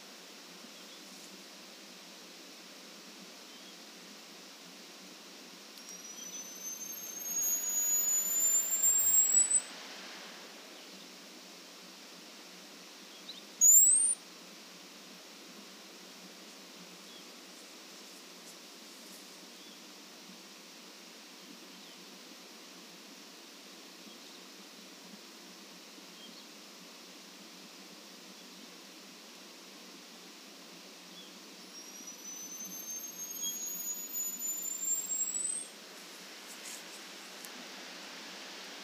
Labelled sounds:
Barred Fruiteater (Pipreola arcuata)